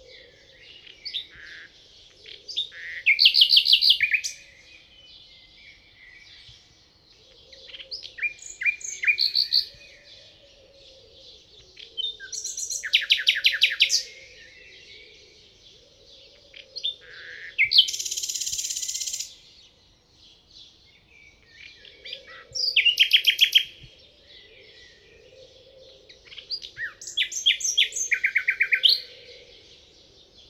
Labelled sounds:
Common Nightingale (Luscinia megarhynchos)
- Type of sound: song